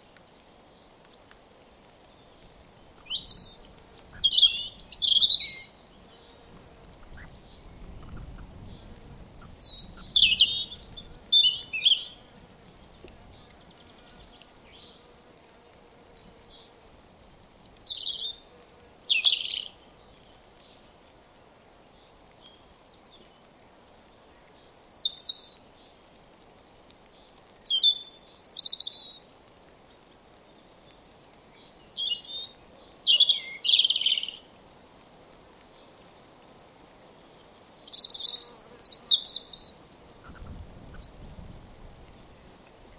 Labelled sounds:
European Robin (Erithacus rubecula)
- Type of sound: song